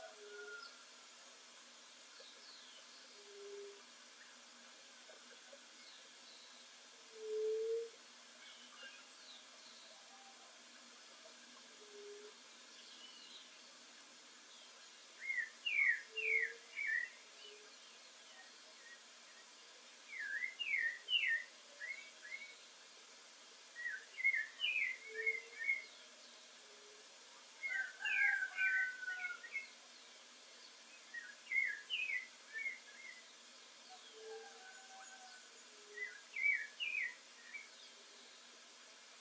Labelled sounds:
White-tipped Dove (Leptotila verreauxi)
- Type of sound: song